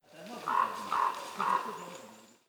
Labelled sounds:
Northern Raven (Corvus corax)
- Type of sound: flight call
- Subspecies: corax
- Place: Naharkhoran trail, Gorgan, Golestan Province, Iran
- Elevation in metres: 950
- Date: 2019-11-22 15:30